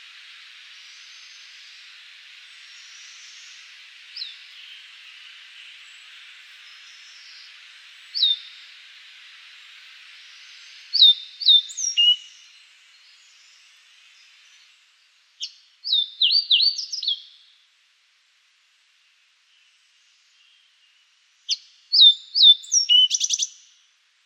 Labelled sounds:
Sooty Fox Sparrow (Passerella unalaschcensis)